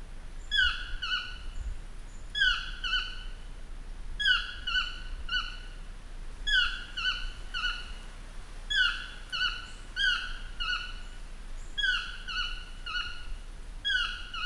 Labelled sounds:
Yellow-throated Toucan (Ramphastos ambiguus)
- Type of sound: song